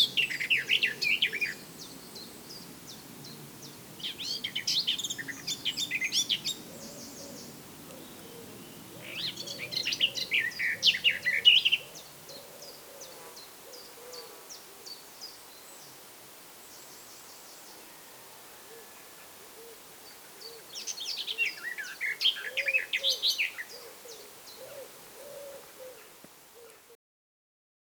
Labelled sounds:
Garden Warbler (Sylvia borin)
- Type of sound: song